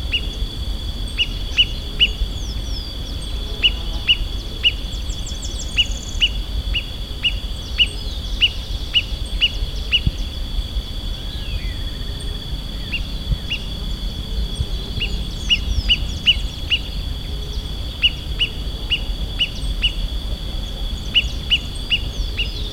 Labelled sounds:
Smoke-colored Pewee (Contopus fumigatus)
- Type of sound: call